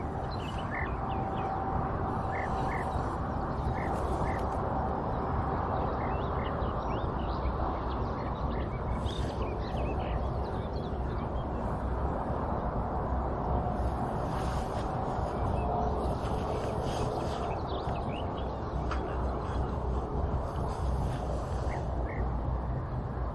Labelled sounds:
European Bee-eater (Merops apiaster)
- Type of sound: call, song
- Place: Niedersachsen, Germany
- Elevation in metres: 80
- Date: 2021-06-16 07:45